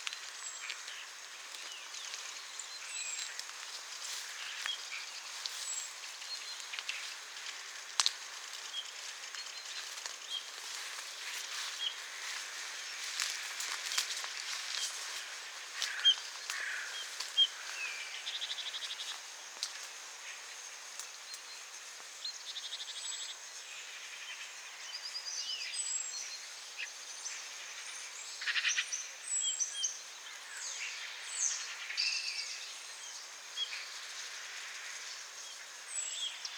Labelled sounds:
Eurasian Bullfinch (Pyrrhula pyrrhula)
- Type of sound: call